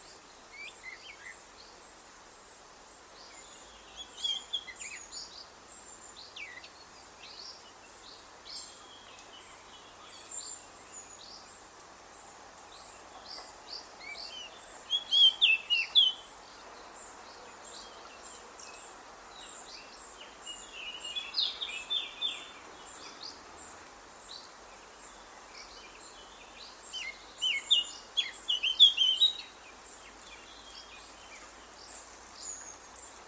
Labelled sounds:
Eurasian Blackcap (Sylvia atricapilla)
- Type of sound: song
- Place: Estuário do Âncora, Caminha, Viana do Castelo, Portugal
- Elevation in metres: 0
- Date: 2022-08-07 12:47